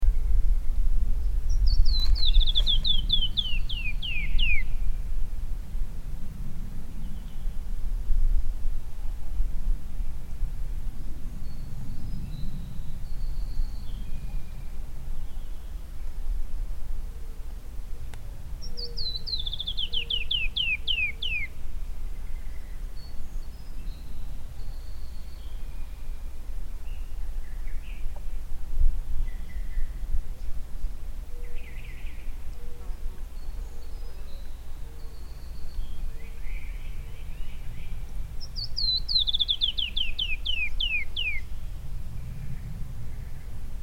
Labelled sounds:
Canyon Wren (Catherpes mexicanus)
- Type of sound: song
- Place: County Rd 76.8, Las Animas County, Colorado, United States
- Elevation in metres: 1500
- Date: 2013-05-28 09:37
- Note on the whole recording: Same individual as in XC172809, still using the same song variant with a trill inserted into the early part of the cascade. Habitat is pinyon-juniper woodland in canyon country